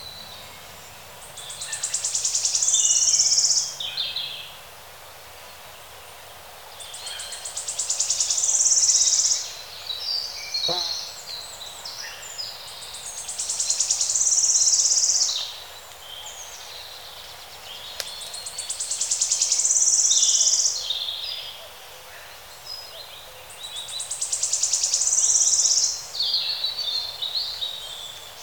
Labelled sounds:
Wood Warbler (Phylloscopus sibilatrix)
- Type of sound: song